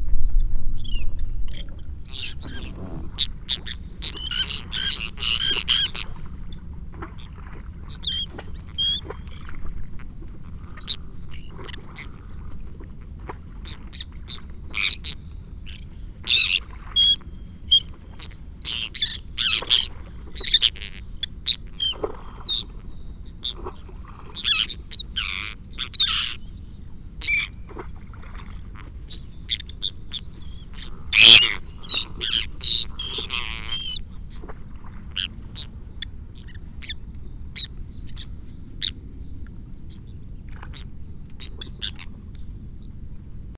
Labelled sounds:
Cabot's Tern (Thalasseus acuflavidus)
- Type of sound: flight call